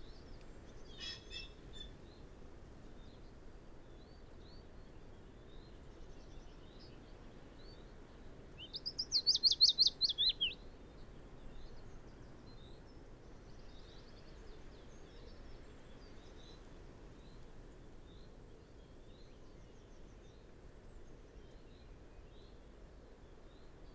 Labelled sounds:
Willow Warbler (Phylloscopus trochilus)
- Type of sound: song